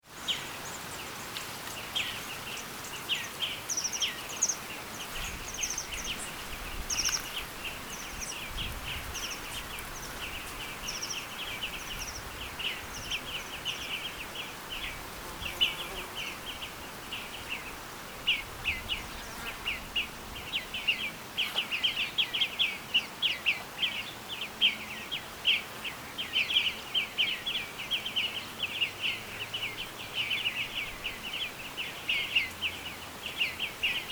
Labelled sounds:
Western Bluebird (Sialia mexicana)
- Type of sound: call
- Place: Clayton, Contra Costa County, California, United States
- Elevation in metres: 190
- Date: 2020-10-16 11:00
- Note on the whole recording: Flyover flock of at least 50 WEBL headed east, flushed by a Red-tailed Hawk. Bushtit also giving aerial predator alarm call. Hot, windy, dry conditions. Large number of bluebirds were attracted to broken irrigation pipe puddling water, and ball field lawns with recently dug up dirt caused by feral pigs. High pass filter used